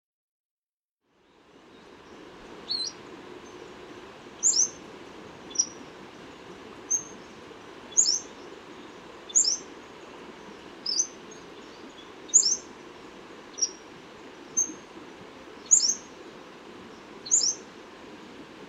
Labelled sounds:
Pacific-slope Flycatcher (Empidonax difficilis)
- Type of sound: song
- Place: Fraser-Fort George E (near Hixon), Fraser-Fort George, British Columbia, Canada
- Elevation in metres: 600
- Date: 2018-06-23 08:00
- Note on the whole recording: Recorded in a large Cottonwood tree along the Naver Creek from directly underneath. Some traffic noise and the noise from the moving water can be heard